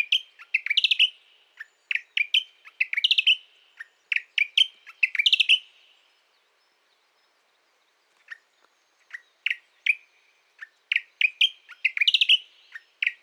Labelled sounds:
Gray's Grasshopper Warbler (Helopsaltes fasciolatus)
- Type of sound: song